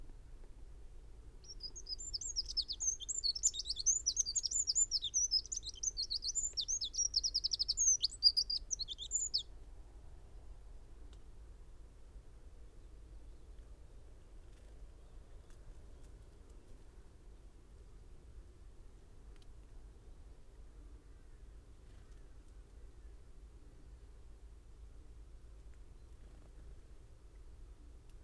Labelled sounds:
Eurasian Wren (Troglodytes troglodytes)
- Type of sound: song, subsong
- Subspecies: troglodytes
- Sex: male
- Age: adult
- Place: Ryedale District (near Helperthorpe), North Yorkshire, England, United Kingdom
- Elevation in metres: 80
- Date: 2020-09-07 07:07